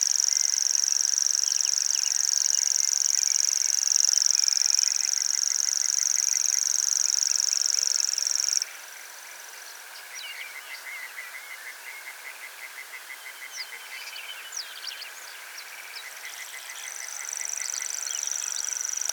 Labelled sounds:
Common Grasshopper Warbler (Locustella naevia)
- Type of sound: song